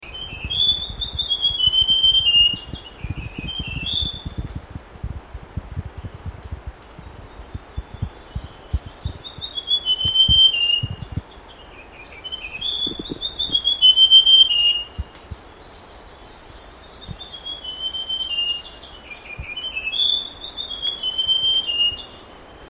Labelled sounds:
Russet-crowned Warbler (Myiothlypis coronata)
- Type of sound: song
- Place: Tandayapa Bird Lodge, Tandayapa Valley, Pichincha, Ecuador
- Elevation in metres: 1800
- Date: 2007-07-01 11:00